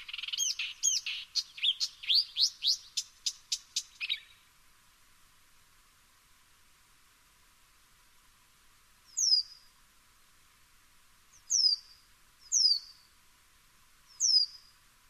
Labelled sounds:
Blyth's Reed Warbler (Acrocephalus dumetorum)
- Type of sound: song